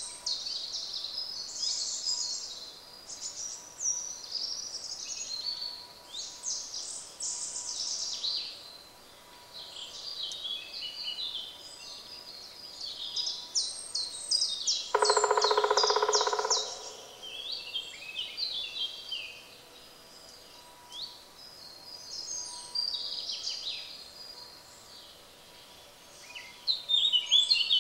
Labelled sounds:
Black Woodpecker (Dryocopus martius)